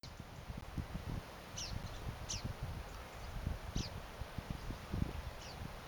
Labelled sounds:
Blyth's Pipit (Anthus godlewskii)
- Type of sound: call, flight call
- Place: Carolles, Manche, Normandie, France
- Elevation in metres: 70
- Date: 2014-11-21 09:00
- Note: Migrateur en stationnement quelques jours sur les terrains cultivés juste à l'Est de la Cabane Vauban (ex. réserve)